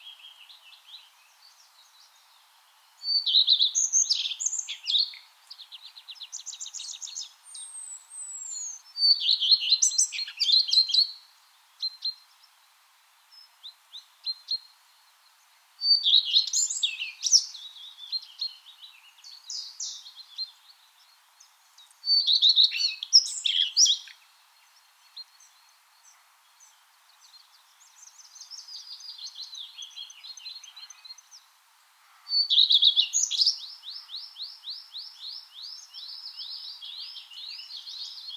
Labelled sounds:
Common Redstart (Phoenicurus phoenicurus)